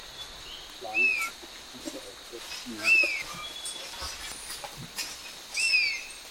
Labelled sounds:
Philippine Honey Buzzard (Pernis steerei)
- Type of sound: flight call
- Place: PICOP, Bislig, Mindanao, Philippines
- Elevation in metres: 160
- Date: 2015-01-25 10:30